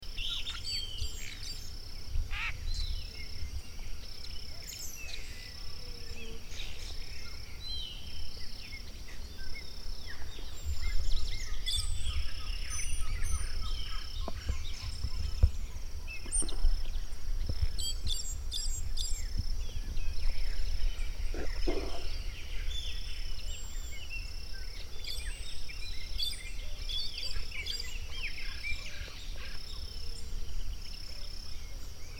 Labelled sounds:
Blacksmith Thrush (Turdus subalaris)
- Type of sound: song
- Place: Forestal Belga (Cruce Caballero), San Pedro, Misiones, Argentina
- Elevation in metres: 420
- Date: 2019-10-21 10:00
- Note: BLL537-06 "AVES ARGENTINAS/AOP Inventario Fauna"